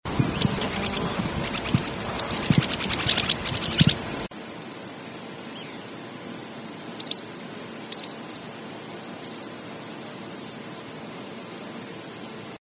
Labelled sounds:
Grey-hooded Parakeet (Psilopsiagon aymara)
- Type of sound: call, flight call
- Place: Catamarca: La Silleta, Argentina
- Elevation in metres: 2340
- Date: 2022-11-25 08:00